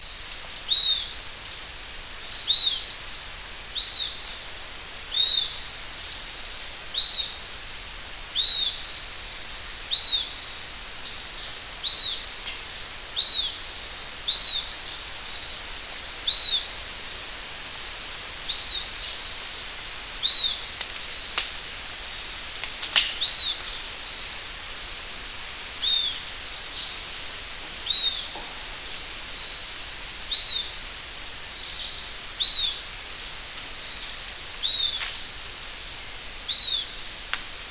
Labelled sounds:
Yellow-bellied Tyrannulet (Ornithion semiflavum)
- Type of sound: call
- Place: Bonampak, Chiapas, Mexico
- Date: 2003-04-10 17:30
- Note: ID certainty 100%. (Archiv. tape 165 side B track 5 seq. A)